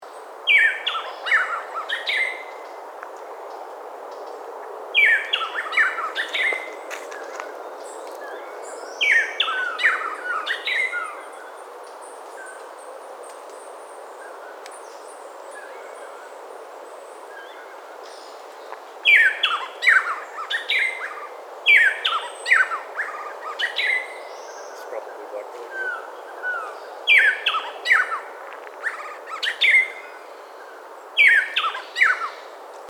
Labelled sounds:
Rosy Thrush-tanager (Rhodinocichla rosea)
- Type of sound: song
- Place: Parque Metropolitano, Panama
- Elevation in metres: 50
- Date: 2009-03-17 08:00